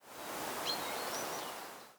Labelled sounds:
Common Chaffinch (Fringilla coelebs)
- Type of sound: call
- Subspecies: coelebs
- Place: Djebel Zaghouan, Zaghouan, Tunisia
- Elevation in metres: 700
- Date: 2016-02-25 13:40